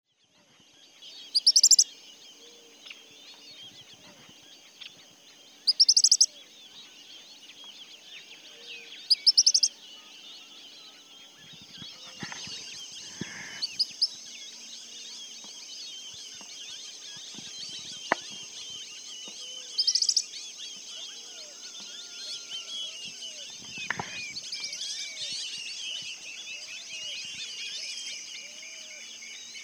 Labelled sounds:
Tropical Kingbird (Tyrannus melancholicus)
- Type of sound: song
- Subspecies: melancholicus
- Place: Humedal Tembladera, El Oro, Ecuador
- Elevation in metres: 10
- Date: 2018-08-04 06:30